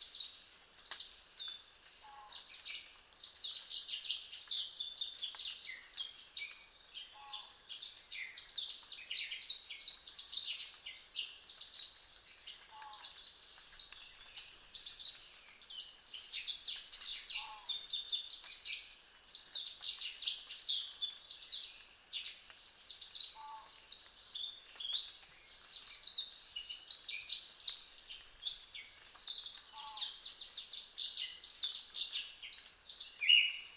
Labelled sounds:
Ochre-breasted Tanager (Chlorothraupis stolzmanni)
- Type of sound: song